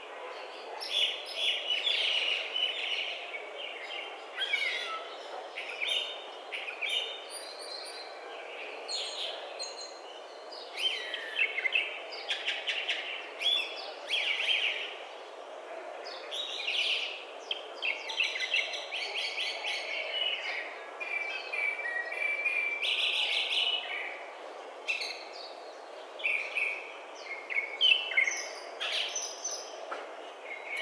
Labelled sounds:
Chinese Blackbird (Turdus mandarinus)